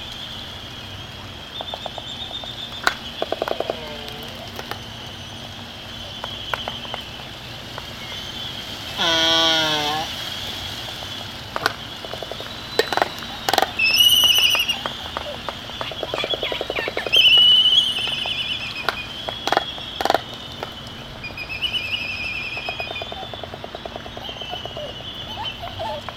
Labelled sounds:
Laysan Albatross (Phoebastria immutabilis)